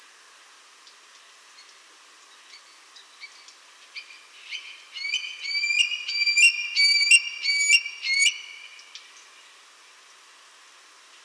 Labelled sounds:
Eurasian Stone-curlew (Burhinus oedicnemus)
- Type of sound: nocturnal flight call
- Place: Plaça Vila VNG - Catalunya, Spain
- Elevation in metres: 20
- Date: 2022-04-08 01:45